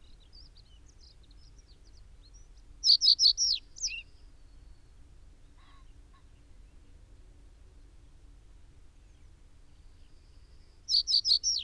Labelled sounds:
Common Reed Bunting (Emberiza schoeniclus)
- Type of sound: song